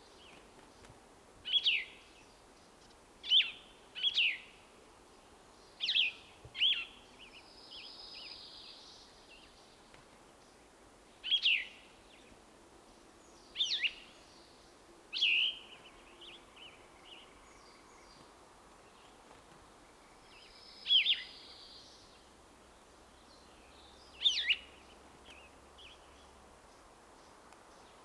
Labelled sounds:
Plumbeous Vireo (Vireo plumbeus)
- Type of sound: song